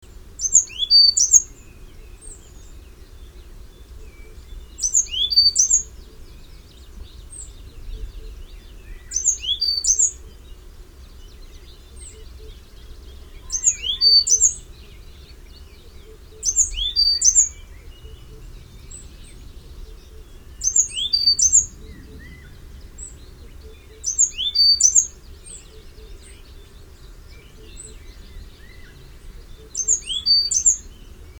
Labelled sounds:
Yellow-bellied Tit (Pardaliparus venustulus)
- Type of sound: song
- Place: Xialongmen National Forest Reserve, Beijing, China